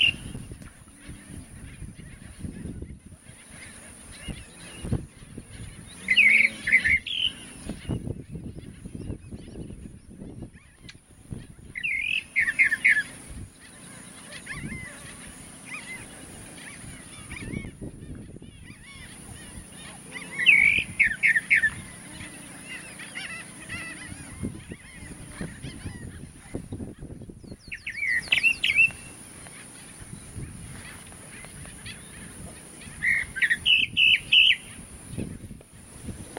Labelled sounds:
Tropical Mockingbird (Mimus gilvus)
- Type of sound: song